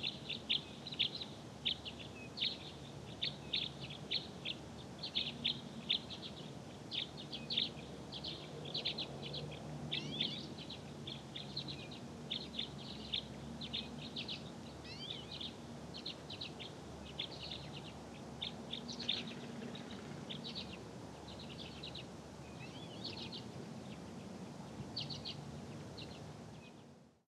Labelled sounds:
Red Crossbill (Loxia curvirostra)
- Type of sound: flight call